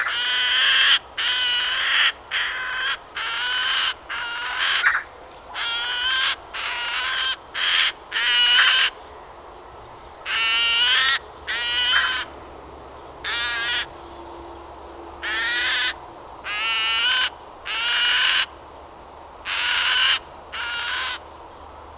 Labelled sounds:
Eurasian Magpie (Pica pica)